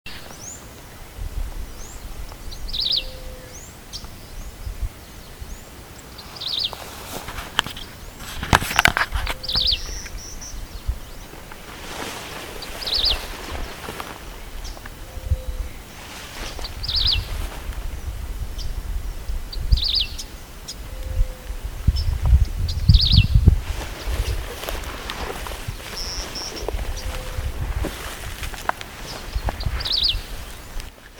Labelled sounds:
Wedge-tailed Grass Finch (Emberizoides herbicola)
- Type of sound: song
- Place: Colombia Puerto Lopez, Meta, Colombia
- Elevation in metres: 170
- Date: 2013-03-04 10:00